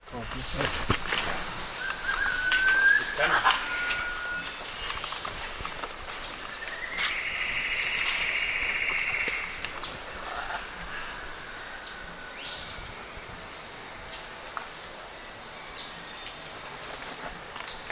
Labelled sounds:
Western Striolated Puffbird (Nystalus obamai)
- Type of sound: song
- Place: Tambopata, Madre de Dios, Peru
- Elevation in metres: 240
- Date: 2018-08-11 08:30